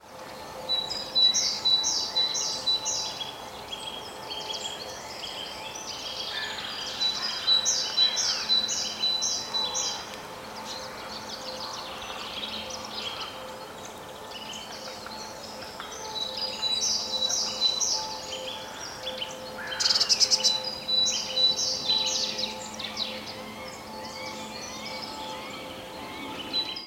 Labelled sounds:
Great Tit (Parus major)
- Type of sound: song
- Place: Karlsruhe (near Eggenstein-Leopoldshafen), Karlsruhe, Baden-Württemberg, Germany
- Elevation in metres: 100
- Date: 2018-02-18 08:30